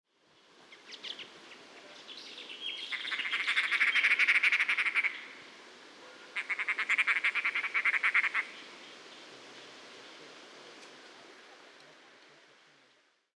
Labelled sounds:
Broad-billed Roller (Eurystomus glaucurus)
- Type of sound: call
- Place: Toamasina Province; Andasibe-Mantadia National Park, Mantadia, Madagascar
- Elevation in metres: 950
- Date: 2015-10-26 16:49